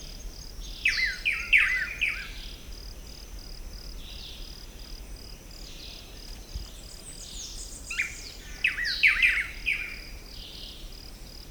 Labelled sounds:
Blue Manakin (Chiroxiphia caudata)
- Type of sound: song
- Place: Ilhabela, São Paulo, Brazil
- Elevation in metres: 190
- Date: 2013-11-21 08:00